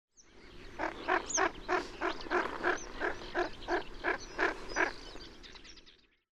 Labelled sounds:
Red-crested Pochard (Netta rufina)
- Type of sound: call
- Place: Maishukur, Kazakhstan
- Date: 2023-05-28 09:00
- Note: Call in flight of a female bird